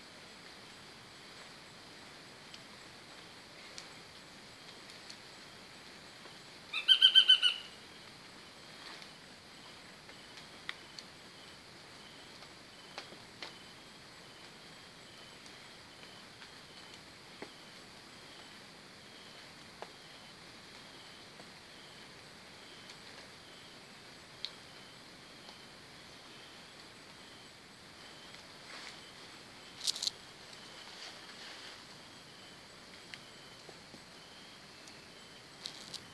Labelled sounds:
Narino Tapaculo (Scytalopus vicinior)
- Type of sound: call